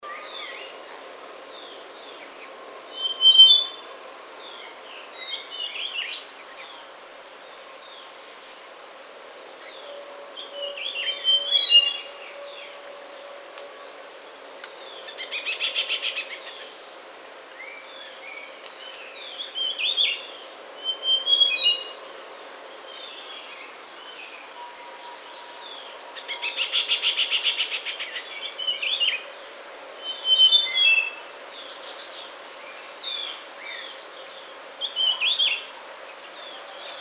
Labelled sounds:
White-tailed Robin (Myiomela leucura)
- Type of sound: song
- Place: Qipanshang National Forest Park, Kunming Shi, Yunnan Sheng, China
- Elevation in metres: 2400
- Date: 2002-06-23 08:25